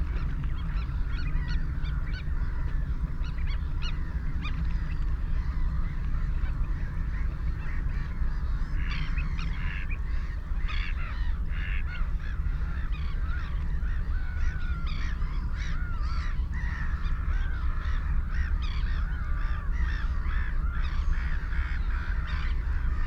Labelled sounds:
Black-headed Gull (Chroicocephalus ridibundus)